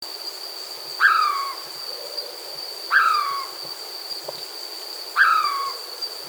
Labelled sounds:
Ocellated Poorwill (Nyctiphrynus ocellatus)
- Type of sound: song
- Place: Monte Alegre, Telêmaco Borba, Paraná, Brazil
- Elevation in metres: 850
- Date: 2015-02-27 04:30
- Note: FCF01387 - Fonoteca Casa da Floresta